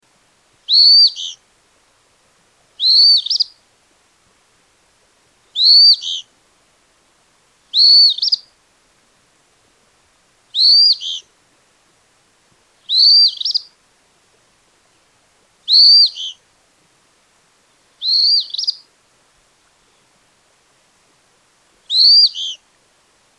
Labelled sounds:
Eastern Phoebe (Sayornis phoebe)
- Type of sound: song
- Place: Millroy Grose Road, Fayette Co., West Virginia, United States
- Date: 2010-05-06 05:50
- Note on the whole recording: heavy stream noise filtered out